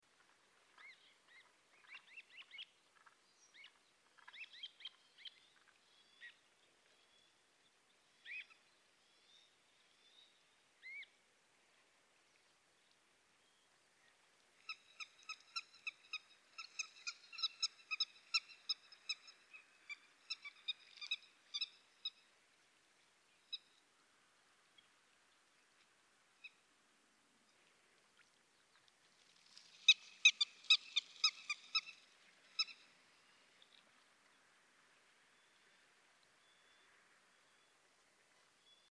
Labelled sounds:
Black-tailed Godwit (Limosa limosa)
- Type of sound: call
- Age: adult
- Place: Cape Nanhui, China
- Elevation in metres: 0
- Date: 2023-09-10 06:07
- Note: 觅食时咕噜咕噜叫